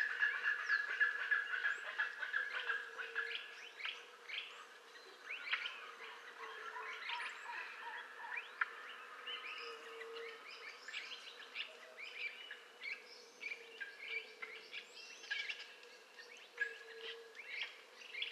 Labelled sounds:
Rufous-bellied Chachalaca (Ortalis wagleri)
- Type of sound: call